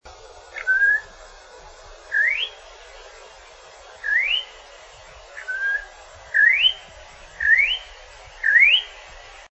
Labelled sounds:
Campo Troupial (Icterus jamacaii)
- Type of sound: song
- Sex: female, male
- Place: Fazenda Vargem Dourada, Francisco Sá, Minas Gerais, Brazil
- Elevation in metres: 650
- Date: 2001-07-18 08:00
- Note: Songs of a pair in caatinga woodland near a small stream